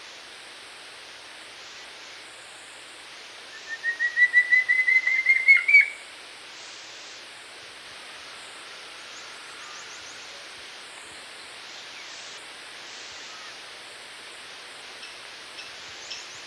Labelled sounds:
Speckle-breasted Antpitta (Cryptopezus nattereri)
- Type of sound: song